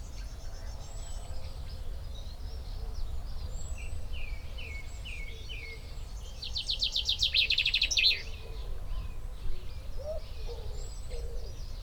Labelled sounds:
Common Chaffinch (Fringilla coelebs)